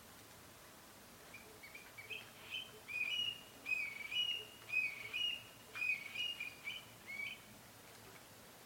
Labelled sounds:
Eurasian Stone-curlew (Burhinus oedicnemus)
- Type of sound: nocturnal flight call
- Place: Bidasoaldea (near Hondarribia), Gipuzkoa, Euskadi, Spain
- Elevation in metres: 10
- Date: 2021-04-10 23:30